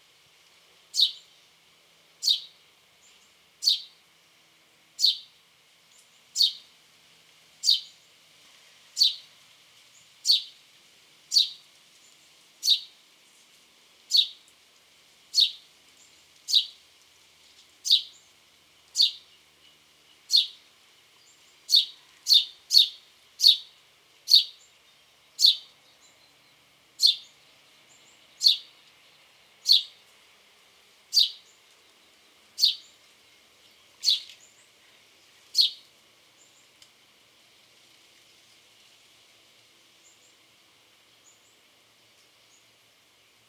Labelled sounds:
House Sparrow (Passer domesticus)
- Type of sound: call